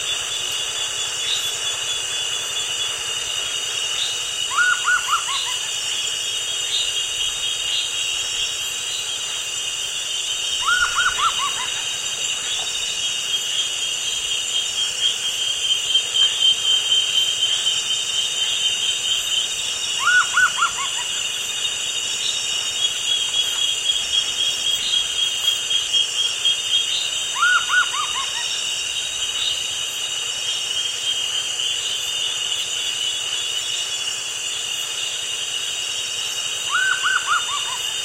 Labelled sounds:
Moluccan Owlet-nightjar (Aegotheles crinifrons)
- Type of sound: flight call, song
- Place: Weda, Central Halmahera, North Maluku, Indonesia
- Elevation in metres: 200
- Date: 2013-09-16 20:00